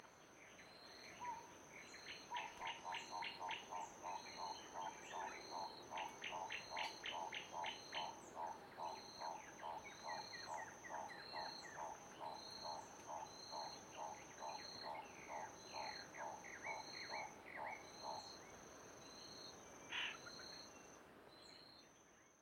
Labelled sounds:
Yellow-billed Turaco (Tauraco macrorhynchus)
- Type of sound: song
- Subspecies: macrorhynchus
- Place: Libassa Ecolodge, Margibi, Liberia
- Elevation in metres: 10
- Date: 2015-06-14 08:45